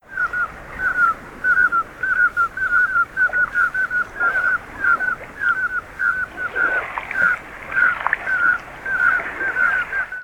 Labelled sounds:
Common Scoter (Melanitta nigra)
- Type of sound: call, wing-beat
- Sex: male
- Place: Hurppu, Virolahti, Finland
- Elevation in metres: 0
- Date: 2009-05-15 07:00